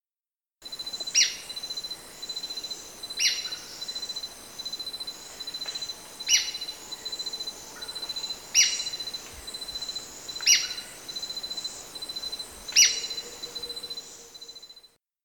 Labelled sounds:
White-crested Spadebill (Platyrinchus platyrhynchos)
- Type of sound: call
- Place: BDFFP, Amazonas state, Brazil
- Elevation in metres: 110